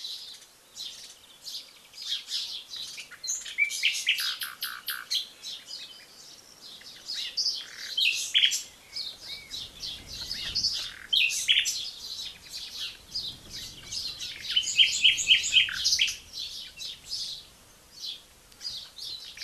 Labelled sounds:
House Sparrow (Passer domesticus)